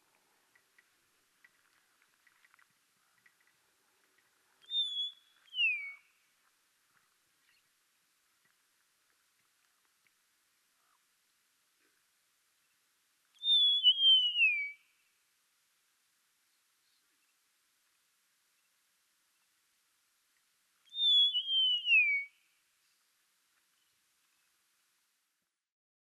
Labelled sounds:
Rosy-patched Bushshrike (Telophorus cruentus)
- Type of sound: song